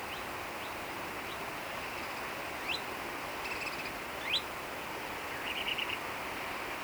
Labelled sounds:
Kentish Plover (Charadrius alexandrinus)
- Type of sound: call, song
- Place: Arrondissement d'Arles (near Arles), Bouches-du-Rhone, Provence-Alpes-Côte d'Azur, France
- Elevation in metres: 0
- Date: 2022-04-08 05:00